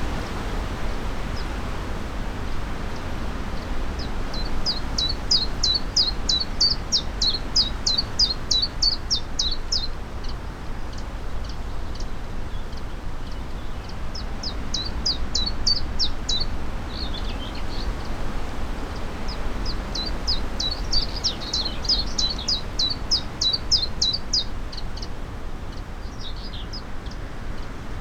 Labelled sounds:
Common Chiffchaff (Phylloscopus collybita)